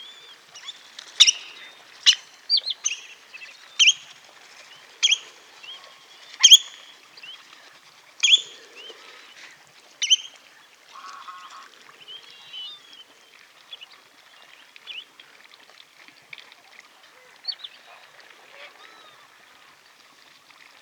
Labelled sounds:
Spotted Redshank (Tringa erythropus)
- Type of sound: alarm call, call
- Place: Zavkhan, Uvs, Mongolia
- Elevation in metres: 1100
- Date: 2022-09-05 18:30